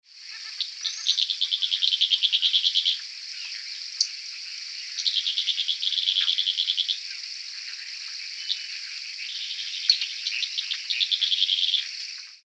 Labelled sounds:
Fork-tailed Flycatcher (Tyrannus savana)
- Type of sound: song
- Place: Saladillo, Buenos Aires, Argentina